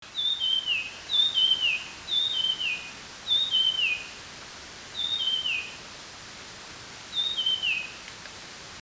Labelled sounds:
White-breasted Wood Wren (Henicorhina leucosticta)
- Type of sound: Song
- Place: Reserva Biológica Misoco, Honduras
- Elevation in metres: 1620
- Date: 2012-05-05